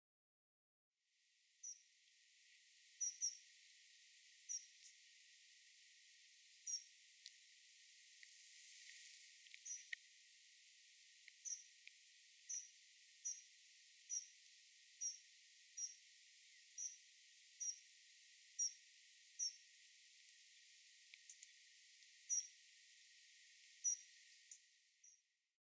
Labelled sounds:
Dunnock (Prunella modularis)
- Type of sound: alarm call, call
- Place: Prague, Hlavní město Praha, Prague, Czech Republic
- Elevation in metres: 240
- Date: 2016-11-09 12:00